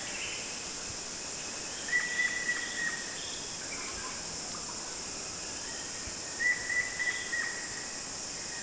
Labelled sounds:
Grey-headed Woodpecker (Picus canus)
- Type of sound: song
- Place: Sakaerat, Nakhon Ratchasima, Thailand
- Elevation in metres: 450
- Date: 2014-03-12 09:00
- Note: One in distance along road through dry semi-evergreen forest above HQ at 450m